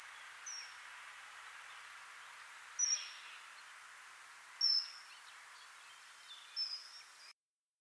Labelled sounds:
Common Kingfisher (Alcedo atthis)
- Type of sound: flight call
- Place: Ambazac, Haute-Vienne, Nouvelle-Aquitaine, France
- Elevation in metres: 360
- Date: 2021-04-12 20:00